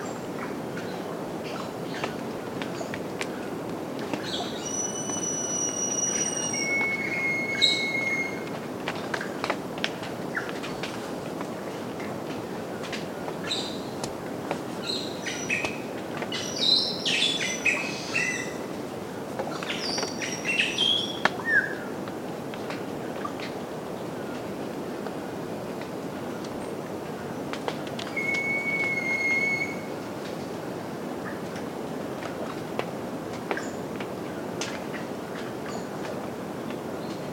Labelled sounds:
Red-bellied Grackle (Hypopyrrhus pyrohypogaster)